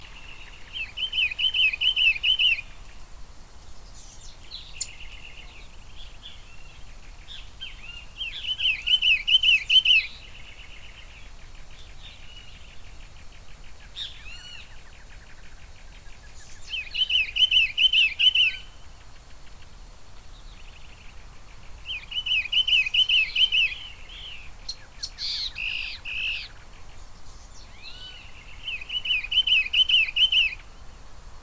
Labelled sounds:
Lemon-chested Greenlet (Hylophilus thoracicus)
- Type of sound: song
- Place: Arraial do Cabo, Rio de Janeiro 0 -, Brazil
- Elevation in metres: 100
- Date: 2004-07-27 08:15